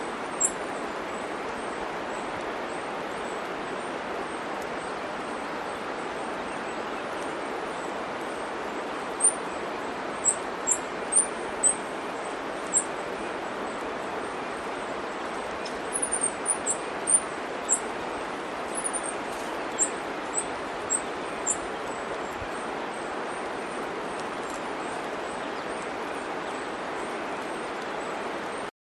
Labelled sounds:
Grey-chinned Hermit (Phaethornis griseogularis)